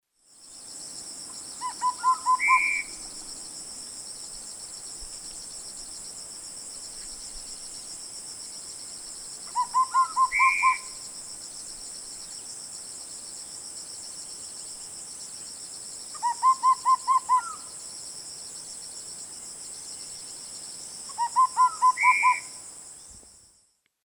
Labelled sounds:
Taiwan Scimitar Babbler (Pomatorhinus musicus)
- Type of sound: duet, song
- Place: Qimei, Ruisui Township, Hualien County, Taiwan
- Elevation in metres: 90
- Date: 2010-05-21 18:30